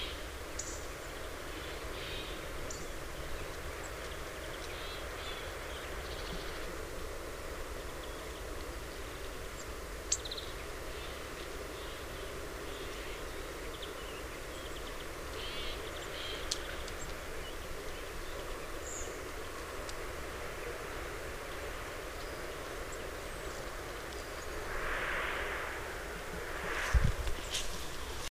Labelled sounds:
Redwing (Turdus iliacus)
- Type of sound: flight call